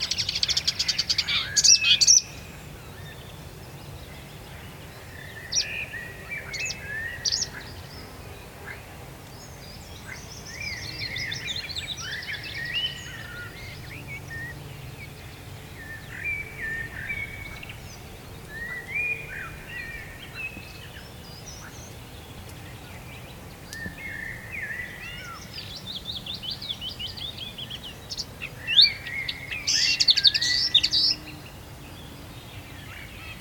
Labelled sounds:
Marsh Warbler (Acrocephalus palustris)
- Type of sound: song